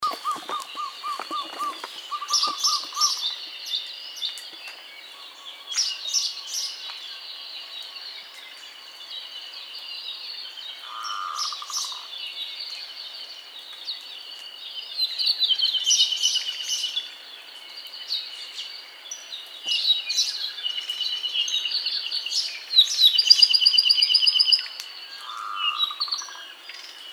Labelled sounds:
Zebra Dove (Geopelia striata)
- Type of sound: call, song
- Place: Kilauea Lodge, Volcano NP, Hawai'i (Big Island), HA, United States
- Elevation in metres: 1100
- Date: 2014-04-11 06:00
- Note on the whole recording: Natural long song and growl from a bird perched about 5m up in Japanese conifer in disturbed montane wet forest around Volcano village